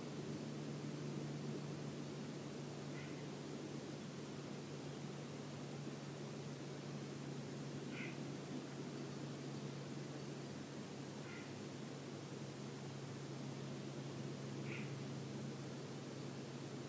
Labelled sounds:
Eurasian Jay (Garrulus glandarius)
- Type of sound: alarm call